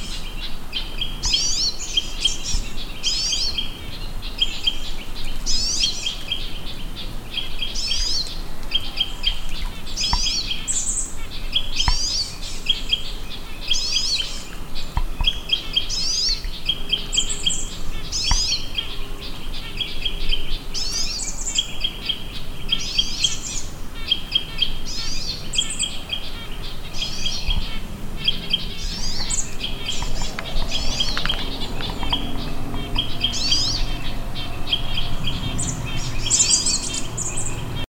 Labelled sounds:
Pine Siskin (Spinus pinus)
- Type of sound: call